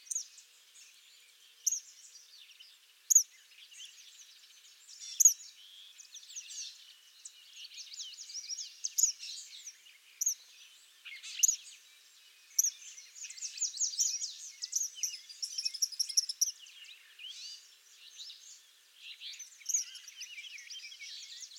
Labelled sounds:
Eastern Kingbird (Tyrannus tyrannus)